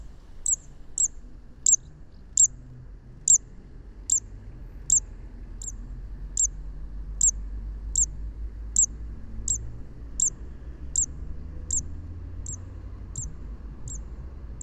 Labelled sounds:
Zitting Cisticola (Cisticola juncidis)
- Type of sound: song
- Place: Saint-Nazaire, Pyrénées-Orientales, Occitanie, France
- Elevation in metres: 0
- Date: 2017-05-27 10:00
- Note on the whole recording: wildtronics mono amplified DR05 IN FLIGHT